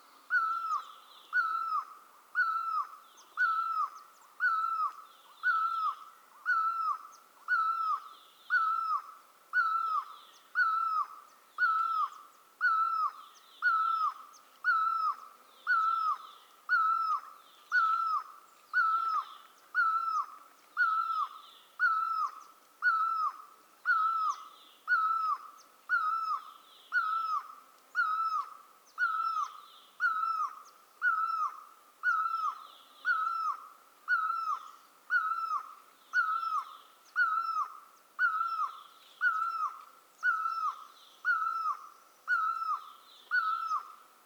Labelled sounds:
Great Barbet (Psilopogon virens)
- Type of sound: song
- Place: Kanpetlet-Mindat Rd, Myanmar
- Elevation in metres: 2460
- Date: 2020-03-07 16:55